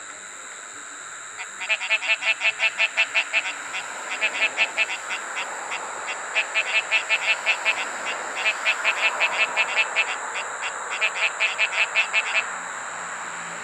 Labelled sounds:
Common Mexican Treefrog (Smilisca baudinii)
- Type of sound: advertisement call
- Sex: male
- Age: adult
- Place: FM 511 & Ruben Torres (near Brownsville), Cameron County, Texas, United States
- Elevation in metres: 10
- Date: 2011-07-02 22:30
- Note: Recorded next to a busy road. Some high pass filtering to remove as much road noise as possible